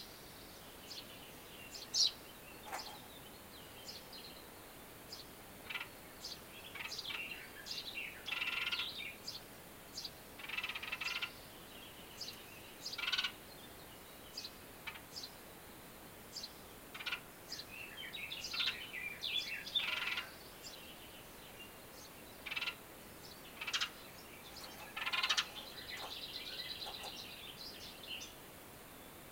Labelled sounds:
Eurasian Tree Sparrow (Passer montanus)
- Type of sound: call